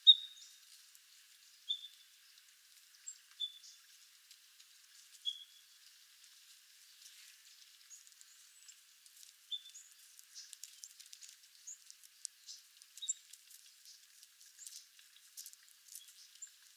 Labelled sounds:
Abert's Towhee (Melozone aberti)
- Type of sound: call